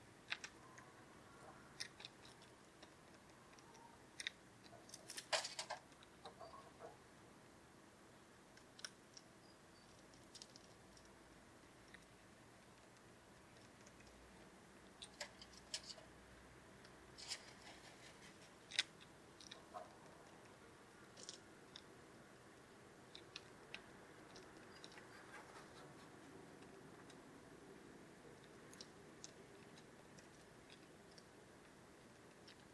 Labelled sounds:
Hooded Crow (Corvus cornix)